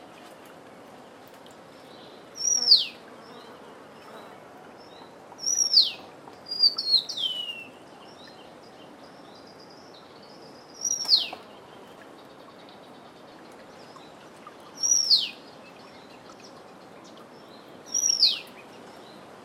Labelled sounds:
Mountain Wagtail (Motacilla clara)
- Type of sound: song